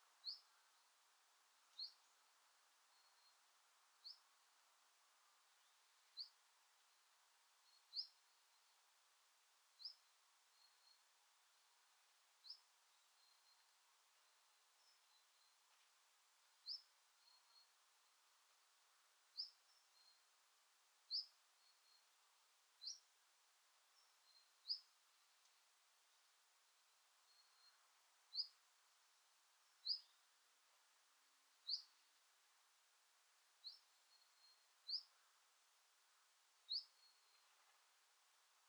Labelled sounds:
Common Chiffchaff (Phylloscopus collybita)
- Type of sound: call